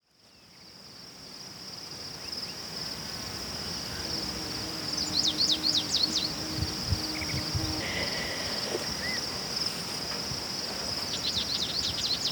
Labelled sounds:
Yellow-breasted Chat (Icteria virens)
- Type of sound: song
- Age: adult
- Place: Moffat County, Colorado, United States
- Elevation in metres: 1900
- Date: 2022-06-11 8:14